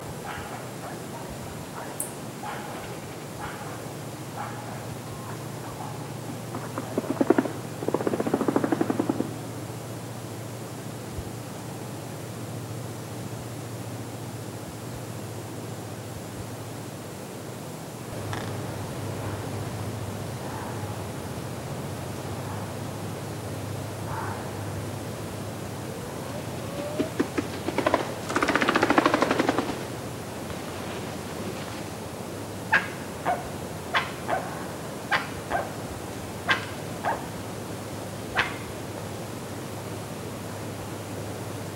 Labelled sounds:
Dusky-legged Guan (Penelope obscura)
- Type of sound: call
- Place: Itatiaia National Park, Rio de Janeiro, Brazil
- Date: 2004-07-30 06:00
- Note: ID certainty 100%. (Archiv. tape 327 side A track 36 seq. A)